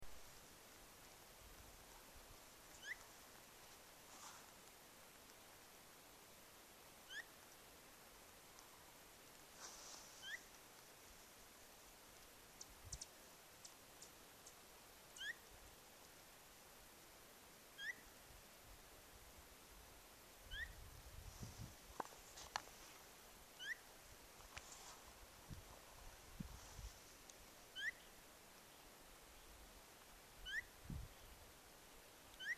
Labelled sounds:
Phainopepla (Phainopepla nitens)
- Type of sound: call
- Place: Klamath County, Oregon, United States
- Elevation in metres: 1000
- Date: 2014-06-13 10:00
- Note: adult male Phainopepla, first known occurance in Klamath County, Oregon. First heard while conducting point count survey. I did not see the bird. Returned approx. one-half hour later and saw the bird atop a large yellow-flowering elderberry bush/small tree. It was preening and seemingly easily approachable. I took photos at first. Returned with fLIP camera and made one recording. I observed at close range its black plumage, crest, and red irises. An Anna's Hummingbird vocalized nearby. The habitat was an open large Oregon White Oak and grass area with pioneering Western Juniper which still left the area open. I did not note the smaller brush. It preferred the elderberry, but rested atop most prominent tops of small to medium sized bushes, shrubs, and trees. It vocalized quite often, and seemed to have the same amount of time vocalizing as periods of silence. It did not sing, but its vocals were only the single note whistles as heard on this recording. I was in the vicinity a total of about 45 minutes including the point count time and relocating effort time